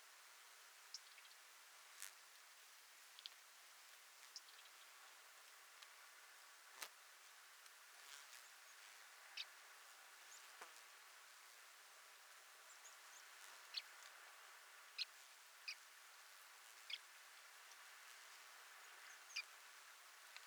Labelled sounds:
European Rock Pipit (Anthus petrosus)